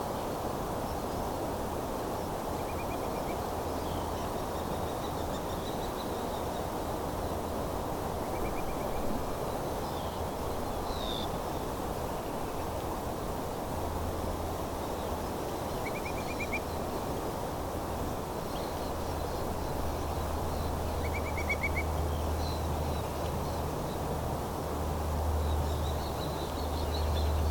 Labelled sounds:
Eurasian Whimbrel (Numenius phaeopus)
- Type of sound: call, flight call
- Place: Robertsfors Ö, Robertsfors Municipality, Västerbottens län, Sweden
- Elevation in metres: 0
- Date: 2022-08-03 05:30